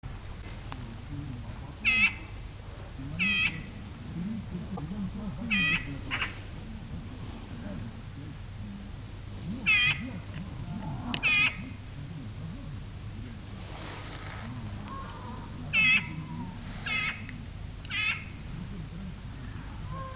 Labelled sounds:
Eurasian Magpie (Pica pica)
- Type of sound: call
- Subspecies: bactriana
- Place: Khromtau District, Aktobe, Kazakhstan
- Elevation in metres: 260
- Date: 2014-04-27 19:30